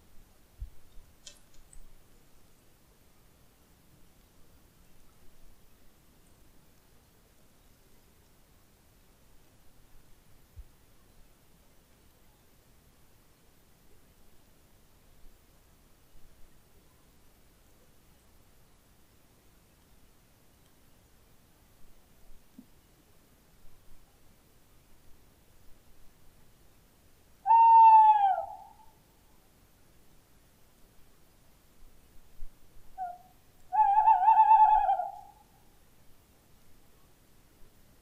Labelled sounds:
Tawny Owl (Strix aluco)
- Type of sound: song